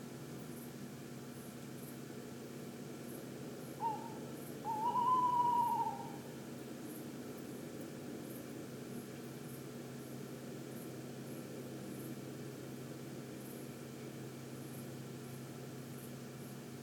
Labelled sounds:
Tawny Owl (Strix aluco)
- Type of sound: song